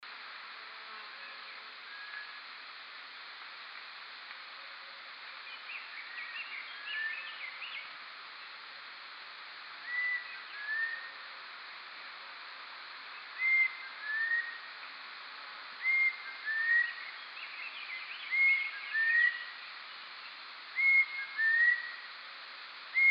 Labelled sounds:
Rusty-breasted Cuckoo (Cacomantis sepulcralis)
- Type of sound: song
- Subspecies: sepulcralis
- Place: Mt Ijen access road, Kabupaten Banyuwangi, Jawa Timur, Indonesia
- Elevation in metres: 1800
- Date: 2019-02-18 09:36